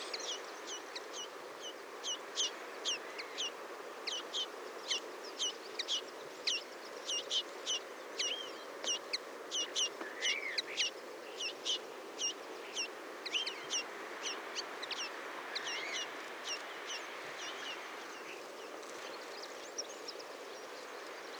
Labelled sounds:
Common Linnet (Linaria cannabina)
- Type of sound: call, flight call
- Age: juvenile
- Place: Ouessant, Finistère, Bretagne, France
- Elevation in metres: 20
- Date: 2020-08-16 09:00